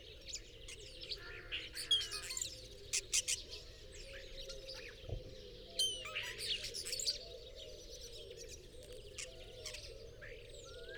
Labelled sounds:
Common Starling (Sturnus vulgaris)
- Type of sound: call